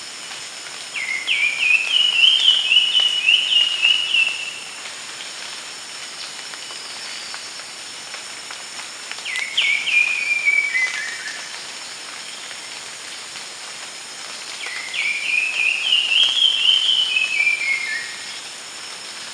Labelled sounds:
Rufous-crowned Babbler (Malacopteron magnum)
- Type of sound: song
- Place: Sandakan District (near Sandakan), Bahagian Sandakan, Sabah, Malaysia
- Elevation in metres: 80
- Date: 1982-12-20 09:00